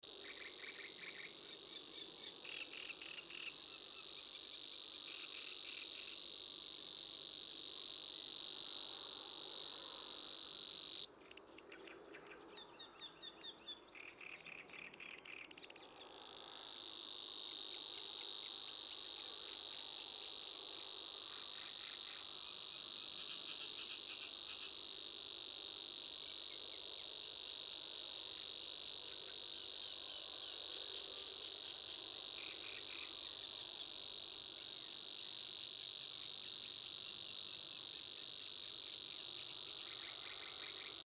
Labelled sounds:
Savi's Warbler (Locustella luscinioides)
- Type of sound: call, song
- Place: Hjälstaviken Nature reserve, Håbo Municipality, Uppsala län, Sweden
- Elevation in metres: 10
- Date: 2022-06-02 20:00
- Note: recorded with telinga twin science